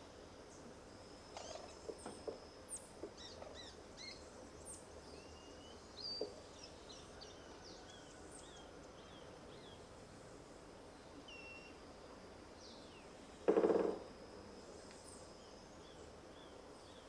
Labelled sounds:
Guayaquil Woodpecker (Campephilus gayaquilensis)